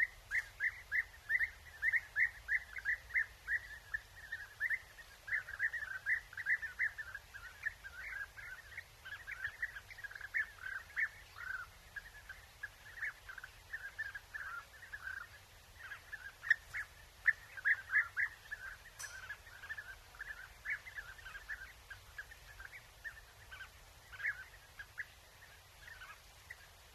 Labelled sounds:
European Bee-eater (Merops apiaster)